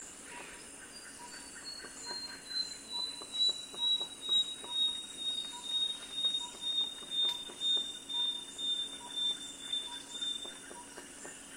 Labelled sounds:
Sabine's Puffback (Dryoscopus sabini)
- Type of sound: song
- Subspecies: sabini
- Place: Parc National du Banco, Ivory Coast
- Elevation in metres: 30
- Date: 2016-11-19 11:15